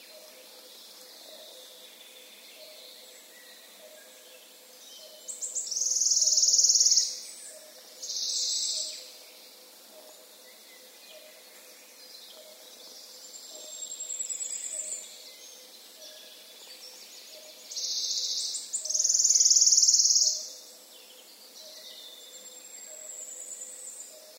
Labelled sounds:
Wood Warbler (Phylloscopus sibilatrix)
- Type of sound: song